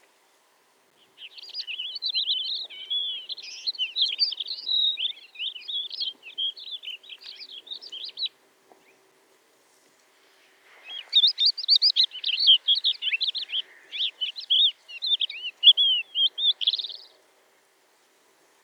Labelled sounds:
Thekla's Lark (Galerida theklae)
- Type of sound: song
- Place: Salses-le-Château, Pyrénées-Orientales, Occitanie, France
- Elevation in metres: 170
- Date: 2018-04-21 13:00